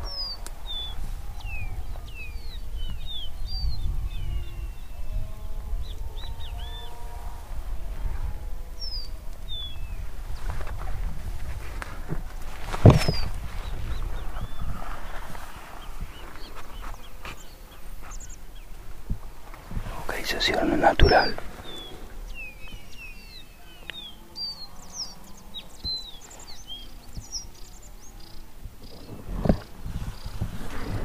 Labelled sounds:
Tawny-bellied Seedeater (Sporophila hypoxantha)
- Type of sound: song